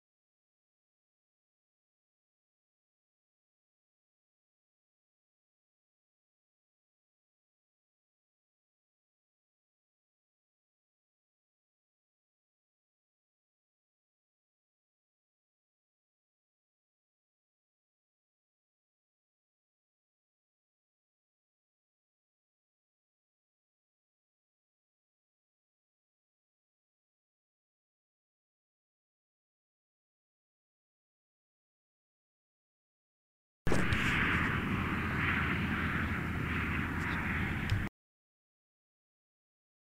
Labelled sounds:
Mourning Wheatear (Oenanthe lugens)
- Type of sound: song